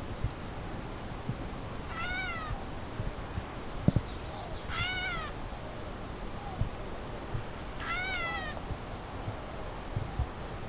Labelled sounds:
Grey Catbird (Dumetella carolinensis)
- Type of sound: call